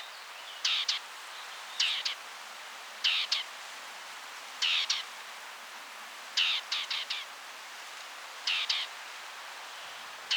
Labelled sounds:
Dartford Warbler (Curruca undata)
- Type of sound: alarm call